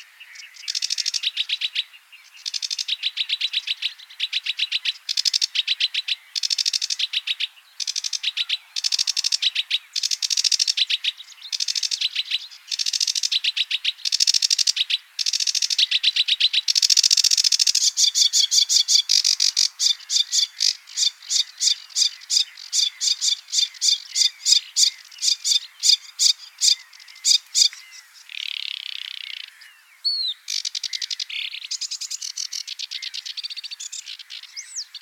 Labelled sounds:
Sedge Warbler (Acrocephalus schoenobaenus)
- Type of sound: song